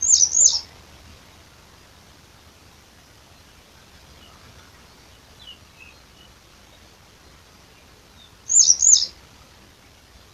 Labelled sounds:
Western Yellow Wagtail (Motacilla flava)
- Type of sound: song